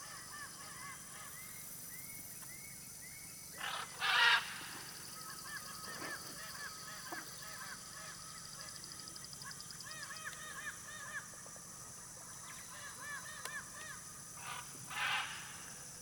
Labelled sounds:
Blue-and-yellow Macaw (Ara ararauna)
- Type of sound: flight call
- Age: adult
- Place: Leticia, Amazonas, Colombia
- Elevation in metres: 100
- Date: 2019-10-05 10:00
- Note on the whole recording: Las aves fueron vistas en vuelo sobre el dosel, en cuatro grupos separados, uno atrás del otro, en la misma dirección; en el área de la Maloca Mogoro, muy cerca al río Tacana, en la zona rural de la ciudad de Leticia